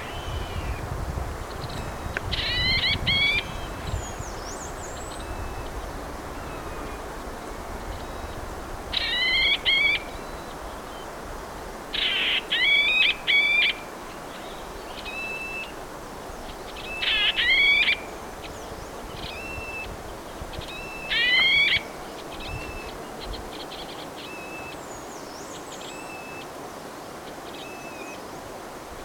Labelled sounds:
Siberian Nuthatch (Sitta arctica)